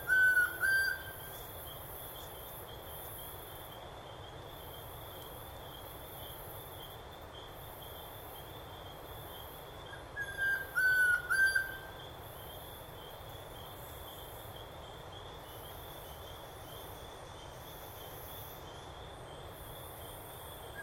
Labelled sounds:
Chestnut-crowned Antpitta (Grallaria ruficapilla)
- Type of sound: song